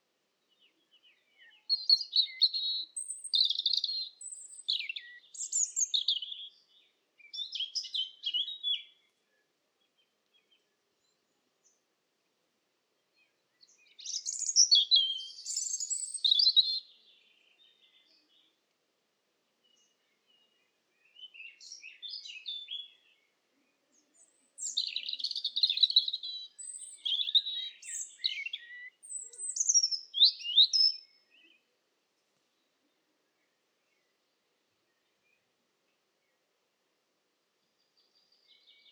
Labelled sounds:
European Robin (Erithacus rubecula)
- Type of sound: song